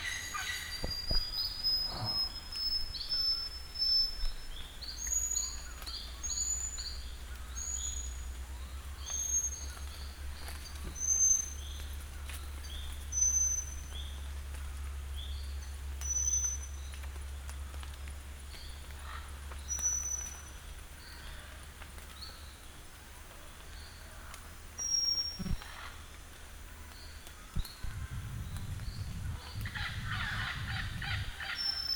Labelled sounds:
Southern Nightingale-Wren (Microcerculus marginatus)
- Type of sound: song
- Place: Metetí, Darién, Panama
- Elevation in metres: 50
- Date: 2017-05-24 15:45